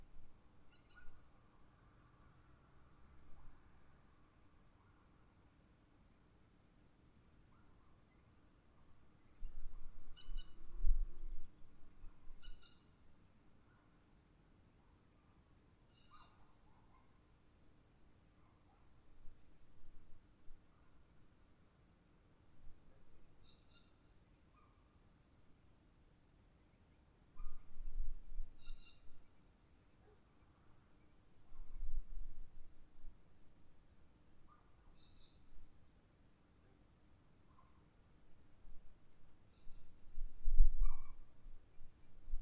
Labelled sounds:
Common Moorhen (Gallinula chloropus)
- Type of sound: nocturnal flight call
- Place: Majorca (near Llubí), Illes Balears, Illes Balears, Spain
- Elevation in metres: 60
- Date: 2020-04-28 00:43